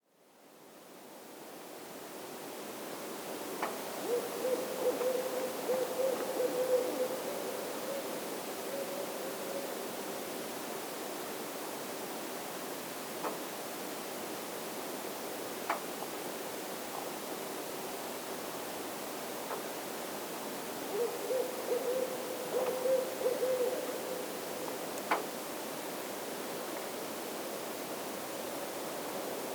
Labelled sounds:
Barred Owl (Strix varia)
- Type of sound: song
- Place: Peakes Road, West Grant's Bridge, Mill, Prince Edward Island, Canada
- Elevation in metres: 20
- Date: 2022-01-23 05:45